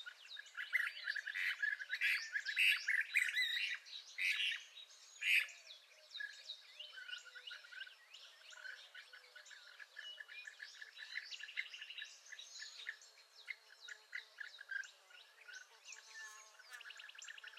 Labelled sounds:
Brown-crested Flycatcher (Myiarchus tyrannulus)